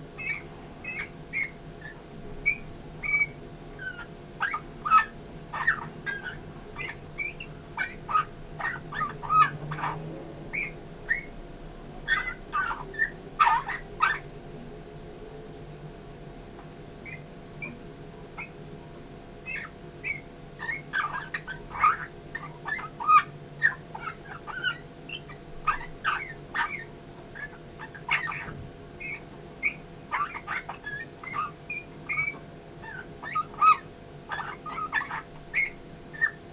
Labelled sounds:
Eurasian Bullfinch (Pyrrhula pyrrhula)
- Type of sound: song